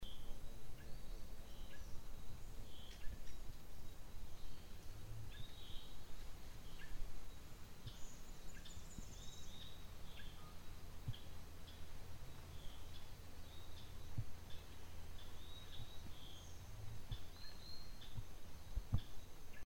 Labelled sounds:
Great Curassow (Crax rubra)
- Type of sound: song
- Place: Camino a Reserva Biológica Alberto Manuel Brenes, San Ramón, Provincia de Alajuela, Costa Rica
- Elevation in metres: 750
- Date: 2023-08-16 10:00
- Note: Seconds 0:01, 0:04, 0:12 and 0:16. Maybe two individuals